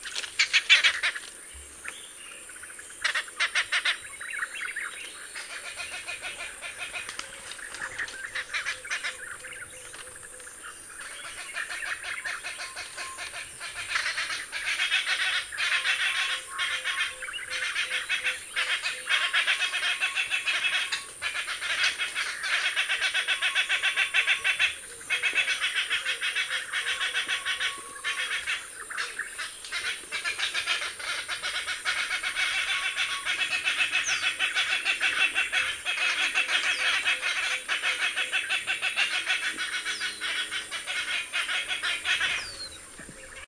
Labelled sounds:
Swamp Palm Bulbul (Thescelocichla leucopleura)